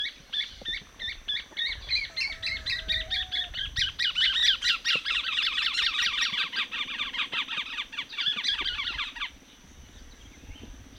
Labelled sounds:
Rusty-backed Spinetail (Cranioleuca vulpina)
- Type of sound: duet
- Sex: female, male
- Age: adult
- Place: Palestina, Baures, Itenez, Beni Department, Bolivia
- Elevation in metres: 170
- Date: 2020-11-09 06:19